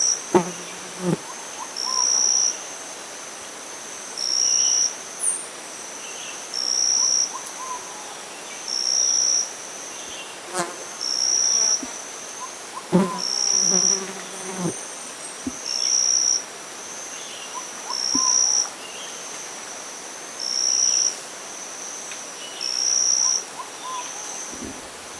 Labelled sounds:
Ruddy Pigeon (Patagioenas subvinacea)
- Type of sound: song
- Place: Kourou, piste de la Montagne Plomb, French Guiana
- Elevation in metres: 10
- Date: 2018-10-14 11:00